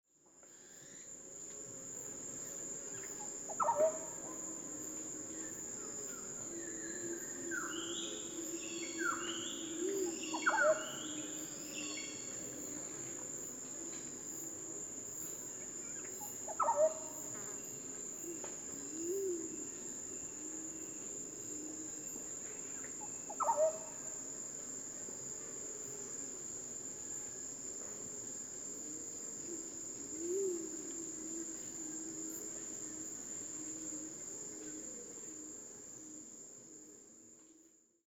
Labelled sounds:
Dusky-brown Oriole (Oriolus phaeochromus)
- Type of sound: song
- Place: Lolobata National Park, Binagara Halmahera, Indonesia
- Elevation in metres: 190
- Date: 2015-01-05 07:03